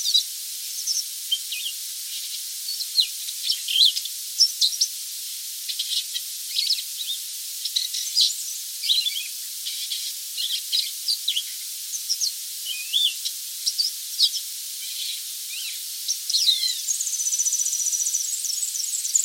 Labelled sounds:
Mocking Cliff Chat (Thamnolaea cinnamomeiventris)
- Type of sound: song